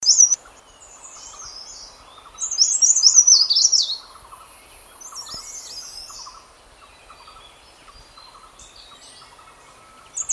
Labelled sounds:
Kloss's Leaf Warbler (Phylloscopus ogilviegranti)
- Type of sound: song
- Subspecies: klossi
- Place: Da Lat area, Lam Dong Province, Vietnam
- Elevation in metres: 1500
- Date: 2017-03-18 07:30